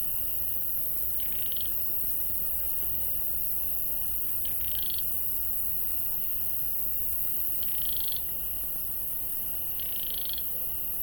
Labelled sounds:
Baillon's Crake (Zapornia pusilla)
- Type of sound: song